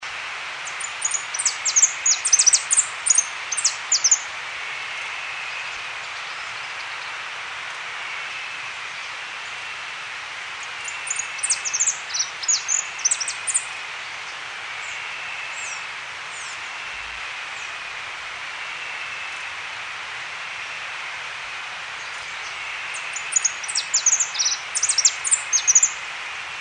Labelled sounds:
Saffron Finch (Sicalis flaveola)
- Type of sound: song
- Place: Alarachi, Tarija, Bolivia
- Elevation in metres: 1100
- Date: 2005-02-28 17:00